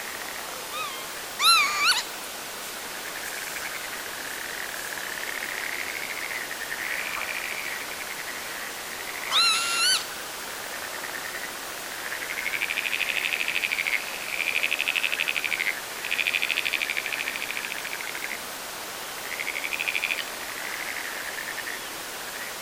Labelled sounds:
Northern Lapwing (Vanellus vanellus)
- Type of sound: alarm call